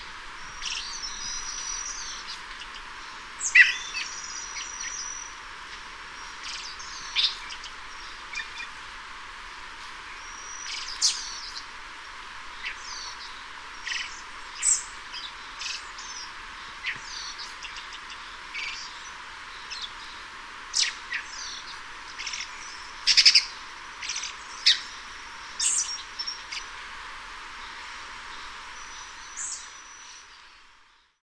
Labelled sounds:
Island Thrush (Turdus poliocephalus)